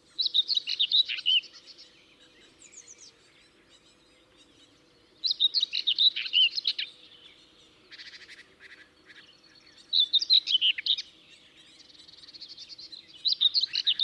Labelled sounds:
Common Whitethroat (Curruca communis)
- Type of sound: song